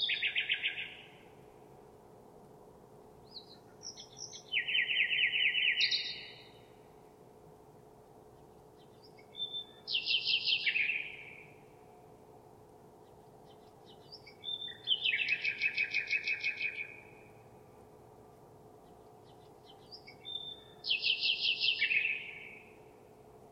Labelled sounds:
Common Nightingale (Luscinia megarhynchos)
- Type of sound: song